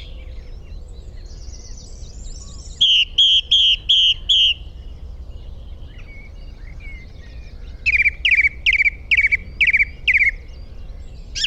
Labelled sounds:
Song Thrush (Turdus philomelos)
- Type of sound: song